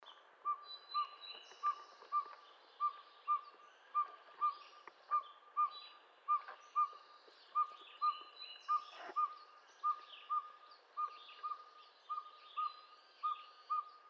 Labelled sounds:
Mountain Pygmy Owl (Glaucidium gnoma)
- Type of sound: song
- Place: Mesa El Campanero, Yécora, Sonora, Mexico
- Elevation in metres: 1900
- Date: 2018-07-28 09:42